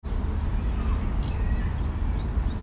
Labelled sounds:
Kamchatka Leaf Warbler (Phylloscopus examinandus)
- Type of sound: call
- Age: adult
- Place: Jiuke Lvzhou Park, Shanghai Shi, China
- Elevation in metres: 0
- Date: 2020-10-06 13:00